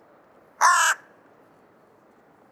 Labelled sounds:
Hooded Crow (Corvus cornix)
- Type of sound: call
- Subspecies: cornix
- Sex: male
- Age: adult
- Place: Berlin-Kreuzberg, Mariannenplatz, Germany
- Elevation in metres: 40
- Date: 2024-02-16 15:26
- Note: Hooded crow (Corvus cornix): A male Hooded crow calls. Urban park enviroment with maple, poplar, basswood and plane trees, and also some bushes and lawns. OM System LS-P5; Gain: No; NR: -15 dB; HPF and LPF not applied; SNR-Quality: A (51 dB ISO /ITU). Weather: 10° C, light wind sw, partially overcast sky